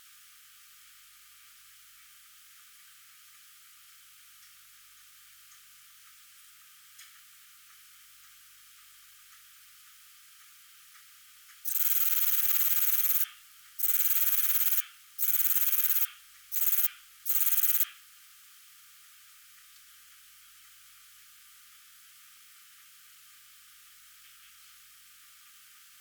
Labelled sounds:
Stone-jumping Bush-cricket (Rhacocleis lithoscirtetes)